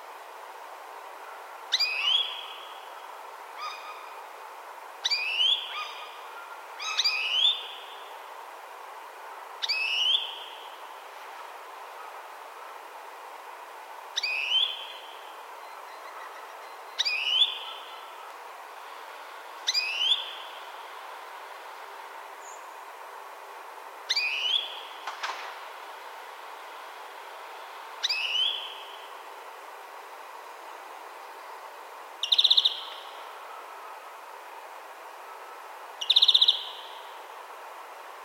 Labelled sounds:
European Greenfinch (Chloris chloris)
- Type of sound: call